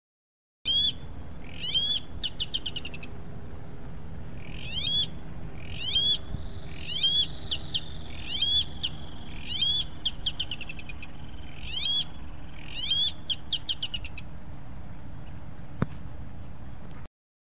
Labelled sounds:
Blackish Rail (Pardirallus nigricans)
- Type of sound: song
- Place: Pontal do Paraná, Paraná, Brazil
- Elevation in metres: 0
- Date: 2014-08-12 17:00